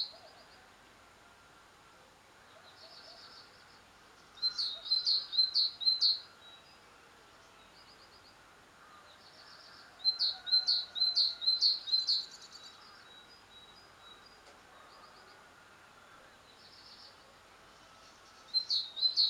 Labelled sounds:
Great Tit (Parus major)
- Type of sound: song